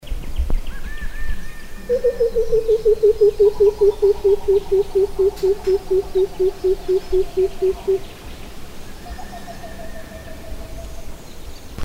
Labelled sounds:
Malagasy Coucal (Centropus toulou)
- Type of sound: call
- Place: Ranomafana National Park, Fianarantsoa, Madagascar
- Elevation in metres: 1100
- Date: 2013-11-28 07:00